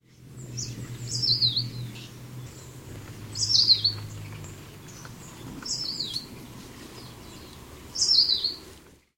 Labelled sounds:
Davison's Leaf Warbler (Phylloscopus intensior)
- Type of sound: call
- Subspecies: muleyitensis
- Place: Doi Inthanon National Park, Summit, Thailand
- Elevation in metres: 2500
- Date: 2011-12-16 06:00